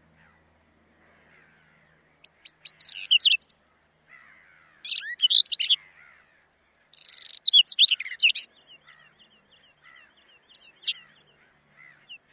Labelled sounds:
Whinchat (Saxicola rubetra)